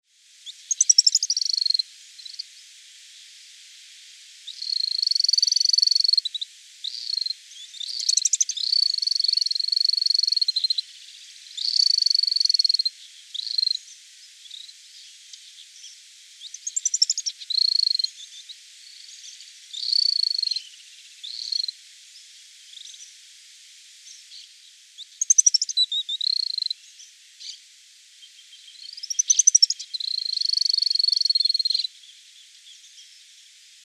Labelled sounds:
Lark-like Brushrunner (Coryphistera alaudina)
- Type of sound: song
- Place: Arroyo Falso Saladillo, San Javier, Santa Fe, Argentina
- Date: 2007-02-14